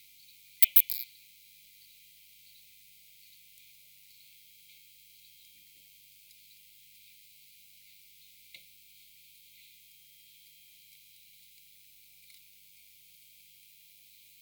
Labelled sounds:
Cyprian Plump Bush-cricket (Isophya mavromoustakisi)
- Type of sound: calling song